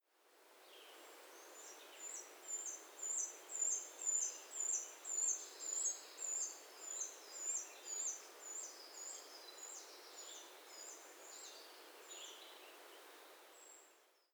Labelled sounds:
Eurasian Treecreeper (Certhia familiaris)
- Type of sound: call
- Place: Gmina Uście Gorlickie (near Wysowa-Zdrój), gorlicki, Małopolskie, Poland
- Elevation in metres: 650
- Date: 2020-07-15 08:45
- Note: Mixed mountain forest, high pass filter 300 Hz 48 dB, ZOOM H1n